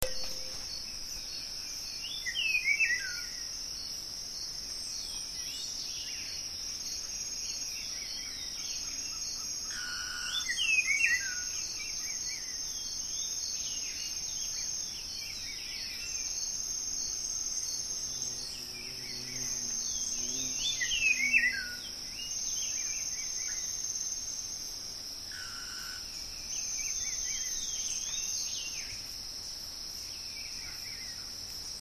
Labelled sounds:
Sooty-headed Wren (Pheugopedius spadix)
- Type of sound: Song
- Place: Cerro de la Paz, nr. Serrania de los Yariguies, mun. Zapatoca Santande, Colombia
- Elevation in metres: 1000